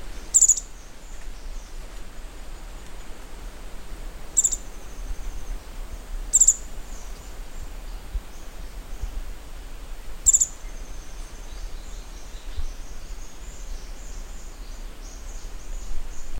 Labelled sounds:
Togian White-eye (Zosterops somadikartai)
- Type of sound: call